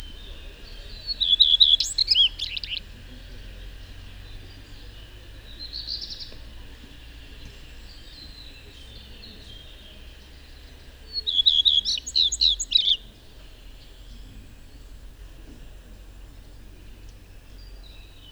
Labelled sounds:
Common Redstart (Phoenicurus phoenicurus)
- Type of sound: song
- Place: Saint-Bauzille-de-Putois, Hérault, Occitanie, France
- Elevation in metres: 170
- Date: 2019-05-14 08:47